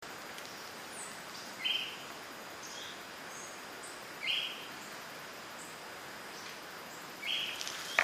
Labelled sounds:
Short-crested Flycatcher (Myiarchus ferox)
- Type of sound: song
- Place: Porto Estrela, Mato Grosso, Brazil
- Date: 2017-09-03 08:00